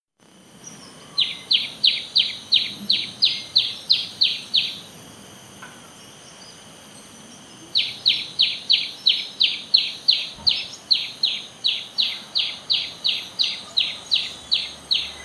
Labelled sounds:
Common Tailorbird (Orthotomus sutorius)
- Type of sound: call
- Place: Pulau Ubin, Singapore
- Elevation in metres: 10
- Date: 2018-02-13 11:00
- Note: Bird not seen. Not 100% confident about ID. Noise reduction carried out